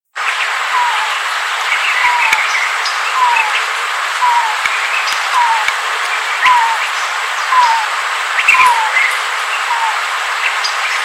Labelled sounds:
Yellow-billed Cuckoo (Coccyzus americanus)
- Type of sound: begging call, call
- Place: Mineral Wash, Bill Williams River NWR, Mohave, Arizona, United States
- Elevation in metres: 170
- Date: 2014-07-15 09:30